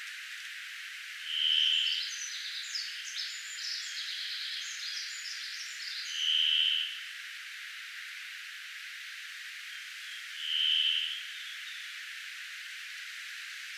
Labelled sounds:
Olive-backed Pipit (Anthus hodgsoni)
- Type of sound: song